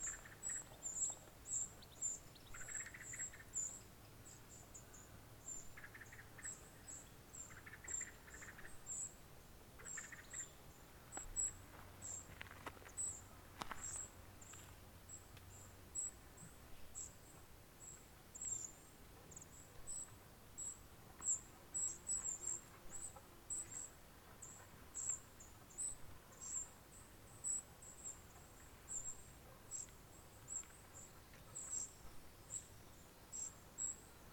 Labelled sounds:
Eurasian Wren (Troglodytes troglodytes)
- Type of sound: begging call, call
- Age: juvenile
- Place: Rùm, Highland Council, Scotland, United Kingdom
- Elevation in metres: 20
- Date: 2021-07-22 09:30
- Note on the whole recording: several fledgling eurasian wrens